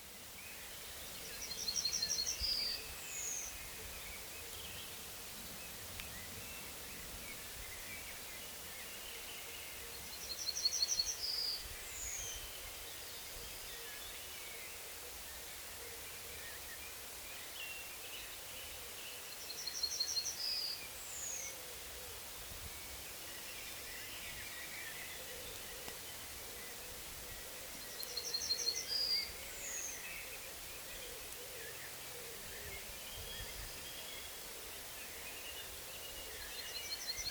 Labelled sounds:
Yellowhammer (Emberiza citrinella)
- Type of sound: song
- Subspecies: citrinella
- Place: Gimel, Vaud, Switzerland
- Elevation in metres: 850
- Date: 2014-05-18 07:00
- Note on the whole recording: Different male from XC180027